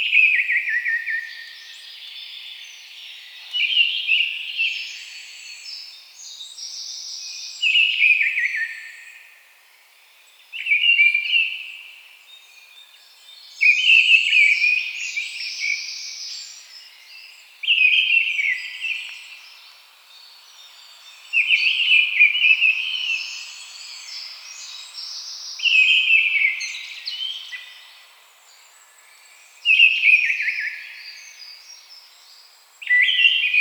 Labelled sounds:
Mistle Thrush (Turdus viscivorus)
- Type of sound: song